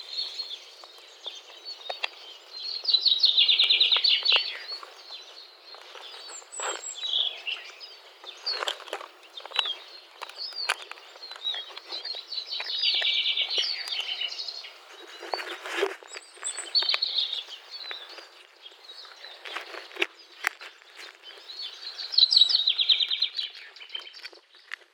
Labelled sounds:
Eurasian Siskin (Spinus spinus)